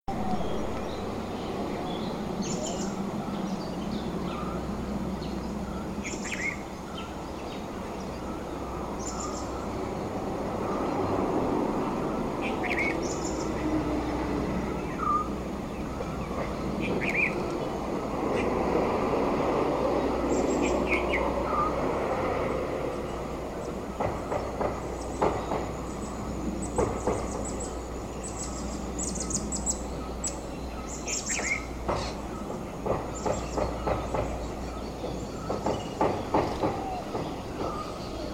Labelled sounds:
Sri Lanka Hanging Parrot (Loriculus beryllinus)
- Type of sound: call
- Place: Kitulgala Kelani Forest reserve, Sri Lanka
- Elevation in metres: 160
- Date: 2017-03-21 08:00